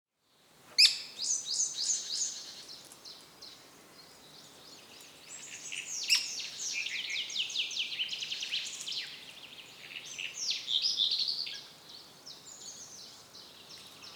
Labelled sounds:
Great Spotted Woodpecker (Dendrocopos major)
- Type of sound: call
- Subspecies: poelzami
- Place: Darkesh, Maneh Va Samalqan, North Khorasan Province, Iran
- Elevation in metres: 1600
- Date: 2022-04-29 15:55